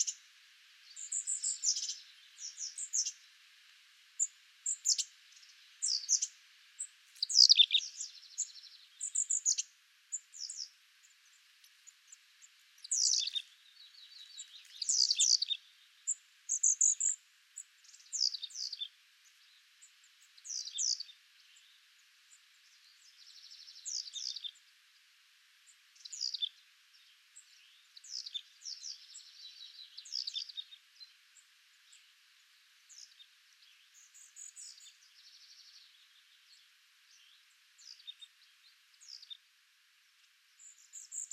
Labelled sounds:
Mexican Chickadee (Poecile sclateri)